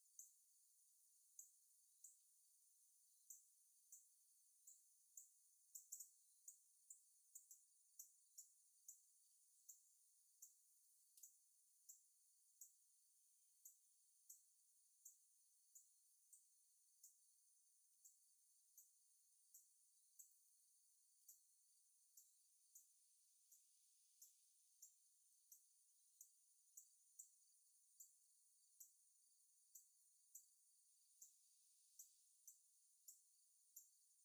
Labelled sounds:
Northern Cardinal (Cardinalis cardinalis)
- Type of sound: call
- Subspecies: cardinalis
- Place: Dover, Kent County, Delaware, United States
- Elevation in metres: 10
- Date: 2015-10-12 13:00